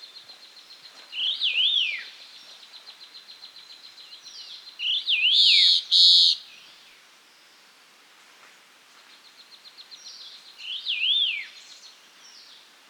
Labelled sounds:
Scaly Laughingthrush (Trochalopteron subunicolor)
- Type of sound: song